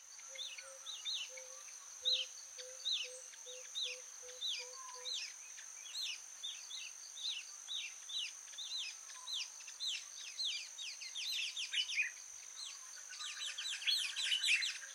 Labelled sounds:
Black-and-white Mannikin (Spermestes bicolor)
- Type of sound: call
- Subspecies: poensis
- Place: Symphonies Naturelles, Kinshasa, Congo (Democratic Republic)
- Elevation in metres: 300
- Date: 2016-06-04 10:00
- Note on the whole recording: Flock of 15-20 birds, calling constantly. Bronze and Magpie Mannikins were also present in the area